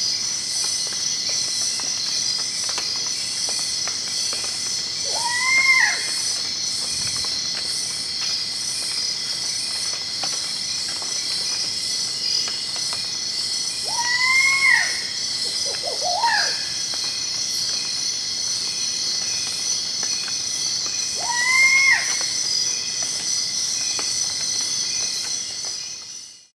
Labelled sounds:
Mottled Owl (Strix virgata)
- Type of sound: call